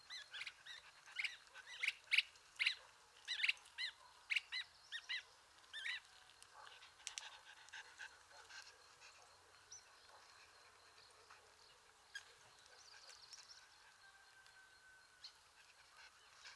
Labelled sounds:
Nutting's Flycatcher (Myiarchus nuttingi)
- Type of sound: call
- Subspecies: nuttingi
- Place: subida al mogote de humo San Agustín Etla, San Agustín Etla, Oaxaca, Mexico
- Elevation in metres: 1700
- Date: 2022-06-20 08:44